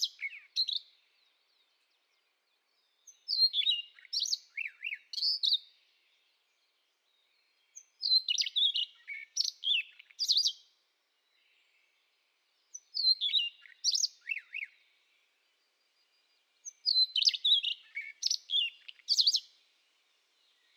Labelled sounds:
Siberian Rubythroat (Calliope calliope)
- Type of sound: song